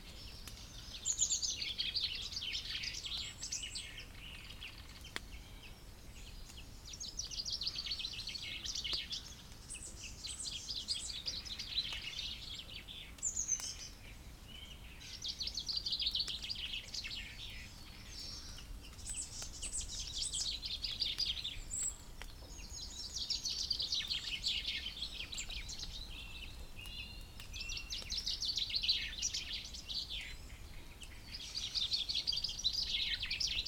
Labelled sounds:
Common Chaffinch (Fringilla coelebs)